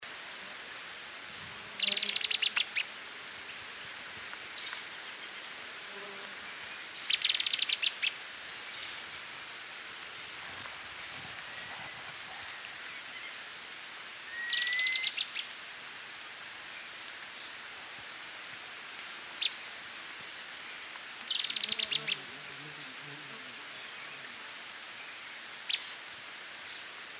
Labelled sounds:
Minas Gerais Tyrannulet (Phylloscartes roquettei)
- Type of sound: call, song
- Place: Parque Nacional Cavernas do Peruaçu, Januária, Minas Gerais, Brazil
- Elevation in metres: 750
- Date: 2003-08-06 10:40
- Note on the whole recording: DCB 454-7